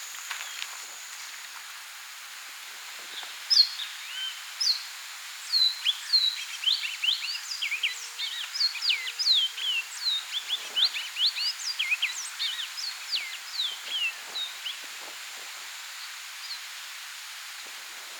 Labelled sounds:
Great-billed Seed Finch (Sporophila maximiliani)
- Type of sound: song
- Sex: male
- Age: adult
- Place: Beni Department, Bolivia
- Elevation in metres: 160
- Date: 2022-01-30 17:52